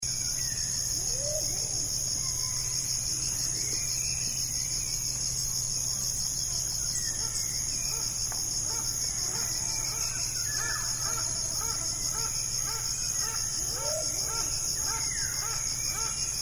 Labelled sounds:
Green Imperial Pigeon (Ducula aenea)
- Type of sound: song
- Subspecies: paulina
- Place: Togian: hills near Wakai, Indonesia
- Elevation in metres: 80
- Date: 2011-06-22 16:00